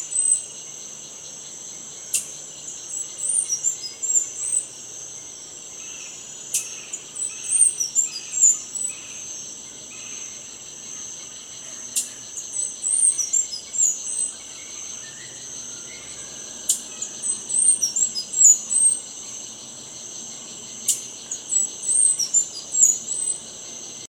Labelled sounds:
Orange-billed Sparrow (Arremon aurantiirostris)